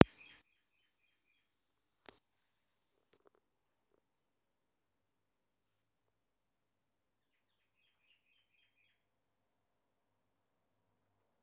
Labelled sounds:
Common Myna (Acridotheres tristis)
- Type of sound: song
- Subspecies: tristis
- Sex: male
- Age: adult
- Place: Beaconsfield, Council of the City of Sydney, New South Wales, Australia
- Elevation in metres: 10
- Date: 2019-12-14 17:40
- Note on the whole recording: Lives with a few others nearby